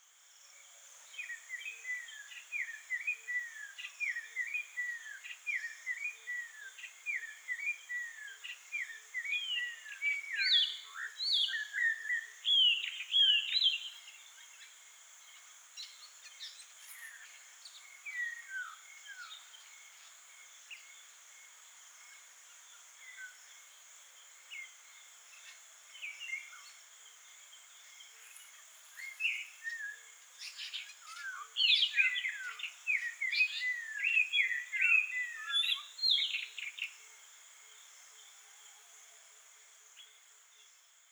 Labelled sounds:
Rufous-tailed Palm Thrush (Cichladusa ruficauda)
- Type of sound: call, song
- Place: Jardin Botanique de Kisantu, Bas-Congo, Congo (Democratic Republic)
- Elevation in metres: 500
- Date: 2017-03-25 16:00
- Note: 2-3 birds singing and calling excitedly, flying high up between palm trees